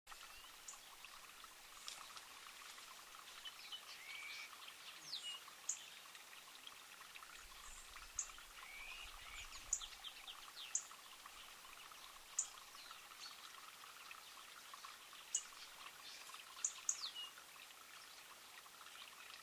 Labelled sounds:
European Robin (Erithacus rubecula)
- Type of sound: call
- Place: arroyo algarbe, hinojos, huelva, andalucía, Spain
- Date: 2015-12-10